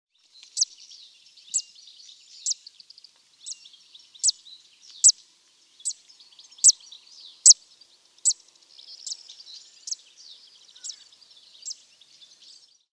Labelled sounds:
Zitting Cisticola (Cisticola juncidis)
- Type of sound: song
- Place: São Lourenço, Setúbal, Setúbal, Portugal
- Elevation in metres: 110
- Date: 2018-05-02 18:00